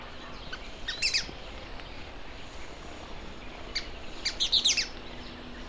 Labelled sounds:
Mouse-colored Tyrannulet (Phaeomyias murina)
- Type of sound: call
- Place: Morrocoy NP, Falcon, Venezuela
- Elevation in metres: 0
- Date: 1996-11-17 07:00
- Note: ID certainty 90%. (Archiv. tape 47 side A track 40 seq. A)